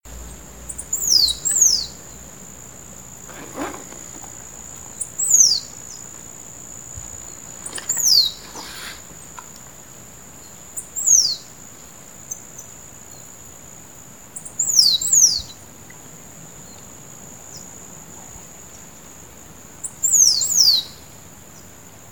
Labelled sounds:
Yellow-throated Tanager (Iridosornis analis)
- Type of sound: song
- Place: Hacia el mirador de las aves, Mocoa, Putumayo, Colombia
- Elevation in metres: 1600
- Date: 2018-11-29 10:56